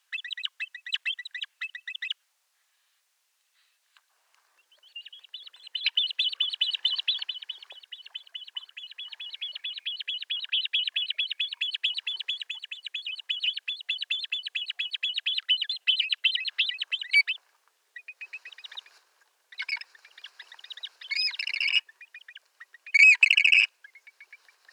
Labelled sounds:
Western Grebe (Aechmophorus occidentalis)